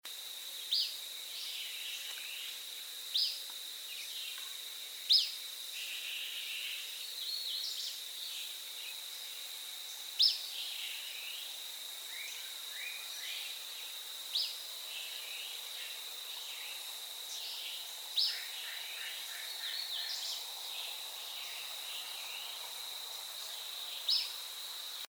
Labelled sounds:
Acadian Flycatcher (Empidonax virescens)
- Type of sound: call
- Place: United States Sherbourne NWR, Whiskey Bay Rd, Iberville Par., LA, United States
- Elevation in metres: 10
- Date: 1996-05-01